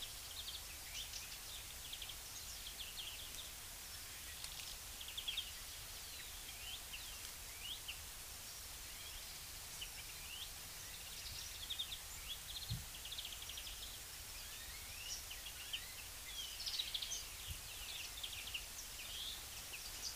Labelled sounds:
European Greenfinch (Chloris chloris)
- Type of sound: subsong